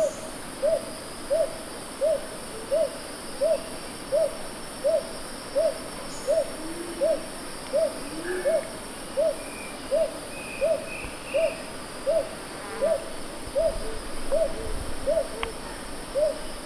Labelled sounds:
Bronze Ground Dove (Pampusana beccarii)
- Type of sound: song